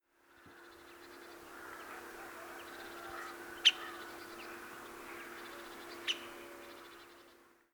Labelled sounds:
Syrian Woodpecker (Dendrocopos syriacus)
- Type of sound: call
- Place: Murighiol, Comuna Murighiol, Județul Tulcea, Romania
- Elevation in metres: 10
- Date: 2019-11-28 08:00